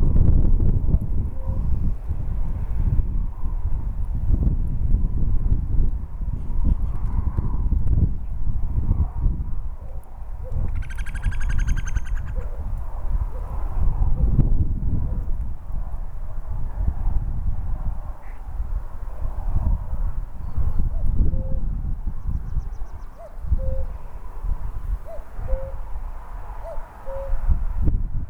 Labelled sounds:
Common Cuckoo (Cuculus canorus)
- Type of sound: call